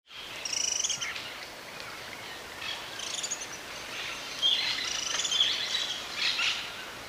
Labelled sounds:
Chestnut Piculet (Picumnus cinnamomeus)
- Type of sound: call
- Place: Ecoparque Los Besotes, Valledupar, Cesar, Colombia
- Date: 2021-11-13 08:30
- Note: Agitated call